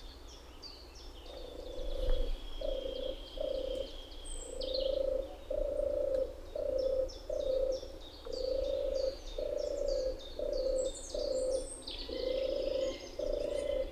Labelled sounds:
European Turtle Dove (Streptopelia turtur)
- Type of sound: song